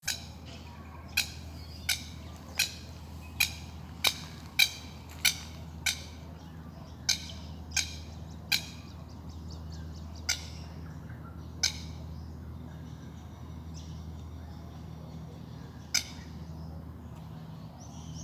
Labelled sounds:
Masked Lapwing (Vanellus miles)
- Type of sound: call
- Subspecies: miles
- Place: Charles Darwin University, Darwin Municipality, Northern Territory, Australia
- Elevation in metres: 10
- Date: 2021-04-16 07:59